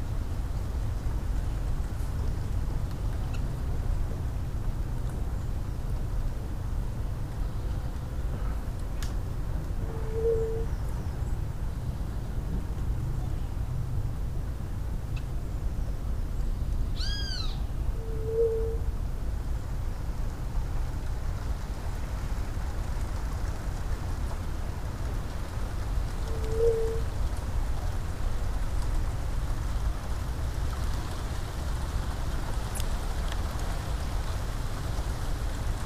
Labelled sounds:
White-tipped Dove (Leptotila verreauxi)
- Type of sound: song